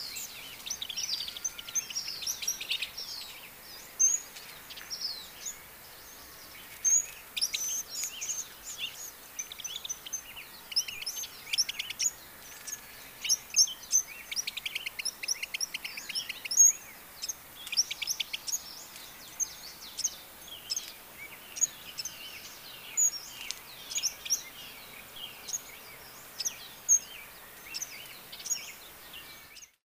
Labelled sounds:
Pacific-slope Flycatcher (Empidonax difficilis)